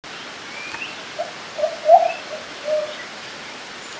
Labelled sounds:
Plumbeous Pigeon (Patagioenas plumbea)
- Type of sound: song
- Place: Trilha dos Tucanos, Tapirai, São Paulo, Brazil
- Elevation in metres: 750
- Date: 2018-09-08 10:35